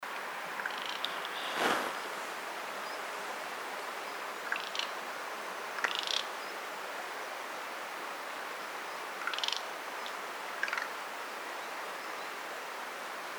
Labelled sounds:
Carrion Crow (Corvus corone)
- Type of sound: song
- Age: adult
- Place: El Barco de Ávila - Piedrahíta (Alto Tormes y Valle del Corneja) (near Hoyos del Espino), Ávila, Castile and León, Spain
- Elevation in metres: 1400
- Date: 2022-04-04 18:40
- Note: not sure what type of sound this sound is, but the bird looked as if it was singing